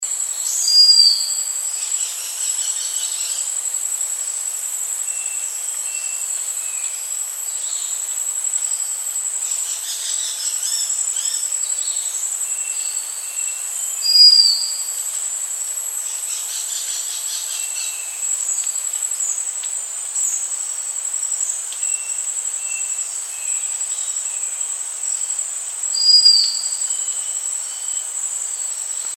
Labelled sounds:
Berlepsch's Tinamou (Crypturellus berlepschi)
- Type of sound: song
- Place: Reserva Ecologica Cotacachi-Cayapas, Esmeraldas, Ecuador
- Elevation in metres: 60
- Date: 2007-04-01 08:58
- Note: In primary lowland rainforest, near a stream